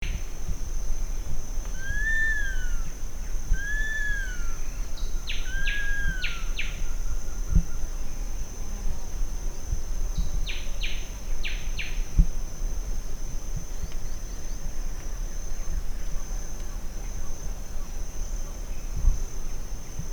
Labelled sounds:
Long-billed Woodcreeper (Nasica longirostris)
- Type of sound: song
- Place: Ramal Seringal Cachoeira, Xapuri, Acre, Brazil
- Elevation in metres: 260
- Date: 2013-06-23 07:30